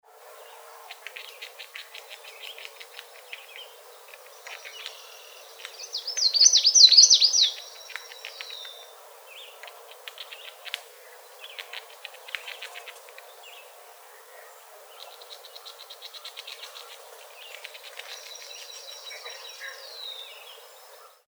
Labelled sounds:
Common Yellowthroat (Geothlypis trichas)
- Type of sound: call, song
- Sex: female, male
- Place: Réserve nationale de faune du lac Saint-François, Le Haut-Saint-Laurent, Québec, Canada
- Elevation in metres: 50
- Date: 2015-07-04 16:23
- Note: One male and one female moving through shrubs with another male singing nearby. Habitat: shrubland, young deciduous forest, freshwater lake, freshwater marsh